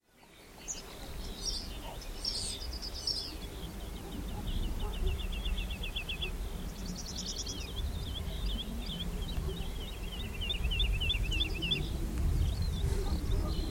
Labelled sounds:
Woodlark (Lullula arborea)
- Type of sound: song
- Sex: male
- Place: Gmina Twardogóra (near Łazisko), Oleśnica County, Lower Silesian Voivodeship, Poland
- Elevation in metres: 130
- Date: 2014-04-06 19:00
- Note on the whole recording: Reduced noise, intervals between vocalizations not shortened; Habitat: woodlots, pine forest